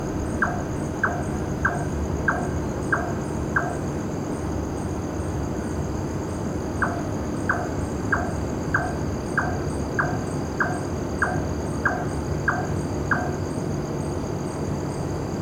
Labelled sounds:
Large-tailed Nightjar (Caprimulgus macrurus)
- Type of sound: call
- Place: Dehradun, Dehradun, Uttarakhand, India
- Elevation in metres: 600
- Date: 2019-04-13 09:00
- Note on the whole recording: Bird calling from trees near the guest house